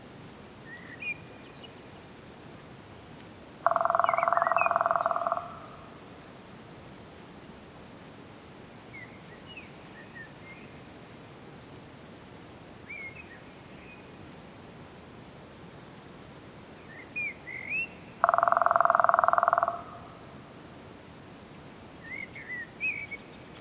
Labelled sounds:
Grey-headed Woodpecker (Picus canus)
- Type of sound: drumming, song
- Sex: female
- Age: adult
- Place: Kõima, Pärnu City, Pärnu County, Estonia
- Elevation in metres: 30
- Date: 2024-03-30 16:30
- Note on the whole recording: NR, same as XC892583 and XC892584